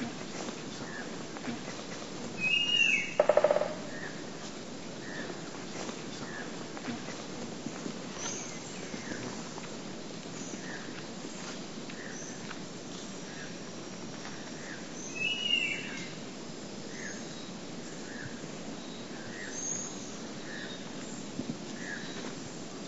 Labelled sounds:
Scaled Fruiteater (Ampelioides tschudii)
- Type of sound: song